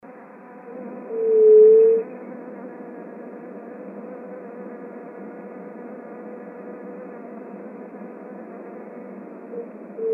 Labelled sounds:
White-tipped Dove (Leptotila verreauxi)
- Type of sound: song
- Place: São Sebastião das Águas Claras, Nova Lima, Minas Gerais State, Brazil
- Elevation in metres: 1
- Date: 2009-12-10 06:19